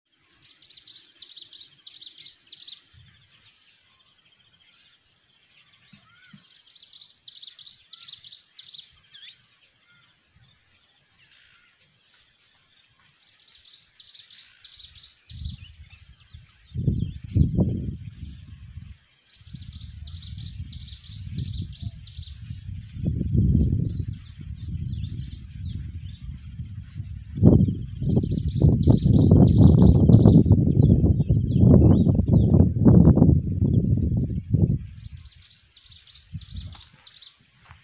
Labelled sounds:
Red-faced Crombec (Sylvietta whytii)
- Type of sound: song
- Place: Mandegee farm, oloitoktok, Kenya
- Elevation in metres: 1500
- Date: 2022-03-29 14:42